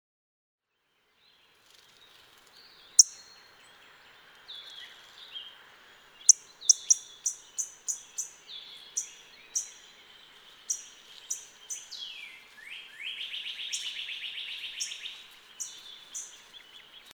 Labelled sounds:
Prothonotary Warbler (Protonotaria citrea)
- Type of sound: call